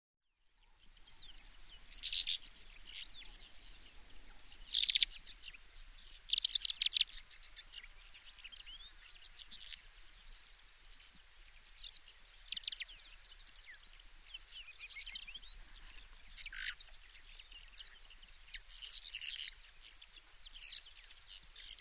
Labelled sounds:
Bimaculated Lark (Melanocorypha bimaculata)
- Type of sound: call
- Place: Almaty region, Kazakhstan
- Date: 2023-05-26 12:15